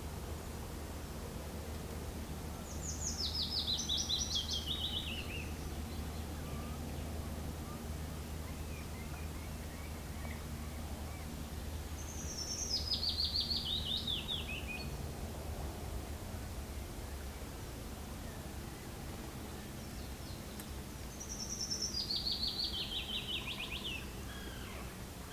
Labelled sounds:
Willow Warbler (Phylloscopus trochilus)
- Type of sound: song